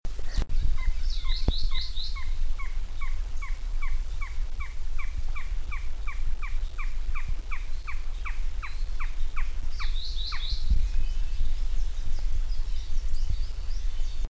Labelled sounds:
Rufous-vented Tapaculo (Scytalopus femoralis)
- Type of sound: song
- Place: Peru ACP Abra Patricia-Alto Nieva, San Martín, Peru
- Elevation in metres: 2300
- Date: 2005-03-19